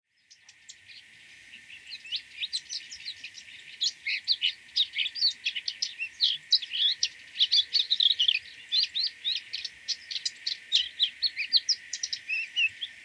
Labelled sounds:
Manchurian Reed Warbler (Acrocephalus tangorum)
- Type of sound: song
- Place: Shahe Reservoir, Beijing, China
- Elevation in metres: 40
- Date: 2019-05-23 06:00